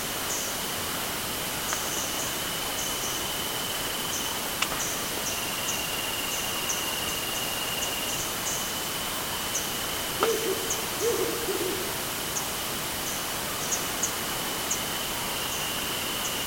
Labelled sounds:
African Wood Owl (Strix woodfordii)
- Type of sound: call